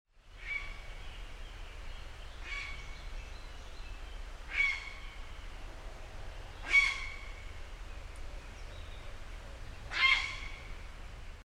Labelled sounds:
Grey Heron (Ardea cinerea)
- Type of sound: flight call
- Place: Ireland, Kingscourt, County Cavan
- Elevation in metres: 60
- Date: 2021-06-02 07:30